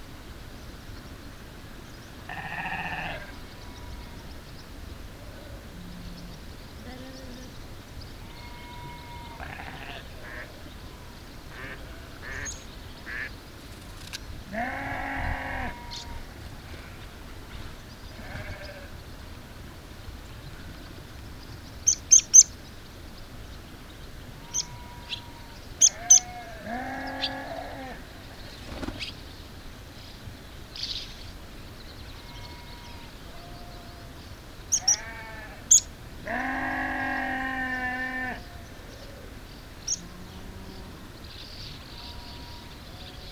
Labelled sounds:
Sand Martin (Riparia riparia)